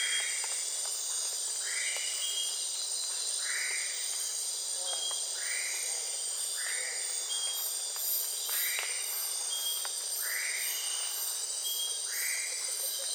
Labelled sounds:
Tawny-bellied Screech Owl (Megascops watsonii)
- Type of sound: song